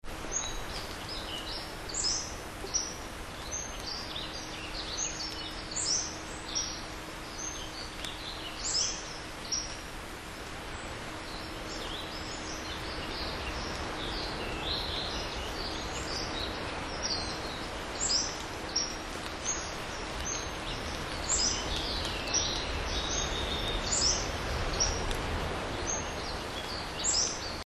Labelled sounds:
Pacific-slope Flycatcher (Empidonax difficilis)
- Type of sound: song
- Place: Hakai, Calvert Island, BC, Canada
- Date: 2012-06-14 09:00